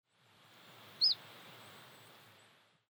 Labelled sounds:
Common Chiffchaff (Phylloscopus collybita)
- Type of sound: call
- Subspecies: abietinus
- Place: Björn, Uppland, Sweden
- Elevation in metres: 50
- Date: 2012-10-10
- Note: Sweeo-calling bird